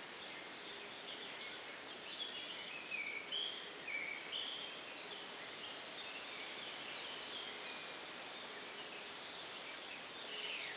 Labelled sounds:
Wood Warbler (Phylloscopus sibilatrix)
- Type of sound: song